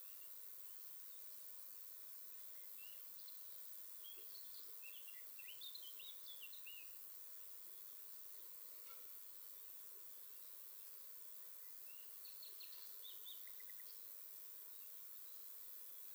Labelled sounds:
Eurasian Blackcap (Sylvia atricapilla)
- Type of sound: song